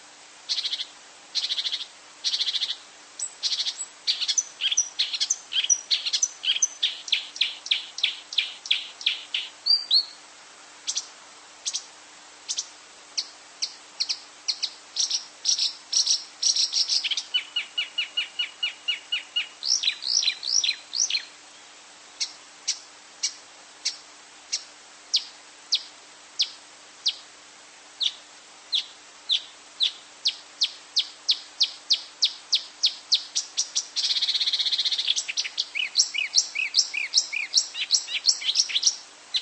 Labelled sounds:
Marsh Warbler (Acrocephalus palustris)
- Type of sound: song